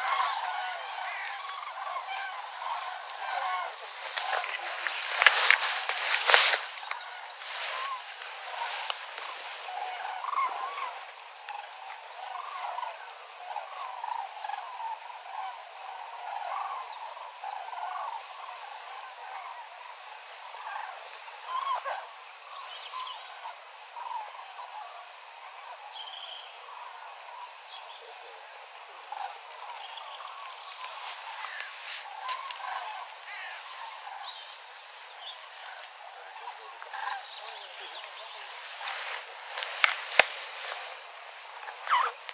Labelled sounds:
Common Crane (Grus grus)
- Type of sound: flight call